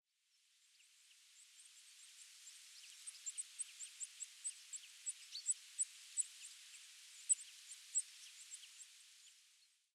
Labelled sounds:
Goldcrest (Regulus regulus)
- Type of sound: call, flight call
- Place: Westenschouwen, Schouwen-Duiveland, Zeeland, Netherlands
- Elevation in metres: 10
- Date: 2023-10-30 08:00
- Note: Migrating flock